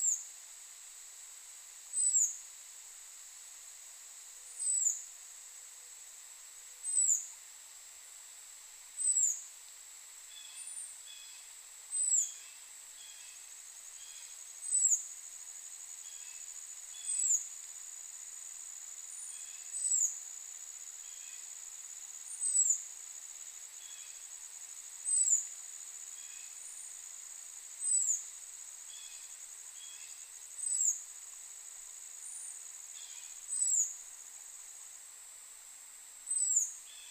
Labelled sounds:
American Robin (Turdus migratorius)
- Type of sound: alarm call